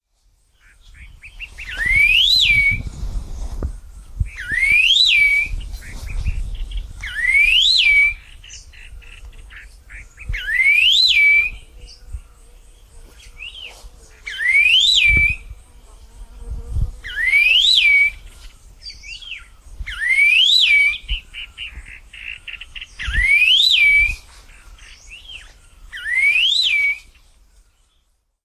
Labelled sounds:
Blue-winged Laughingthrush (Trochalopteron squamatum)
- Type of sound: call
- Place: Mount Victoria, Myanmar
- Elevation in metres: 2800
- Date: 2012-12-10 11:30